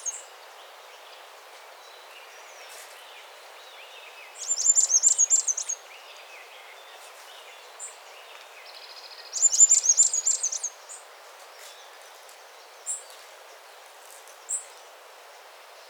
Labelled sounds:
Slaty Flowerpiercer (Diglossa plumbea)